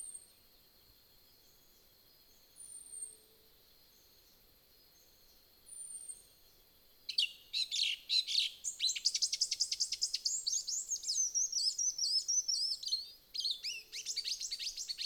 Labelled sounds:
Yellow-legged Thrush (Turdus flavipes)
- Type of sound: song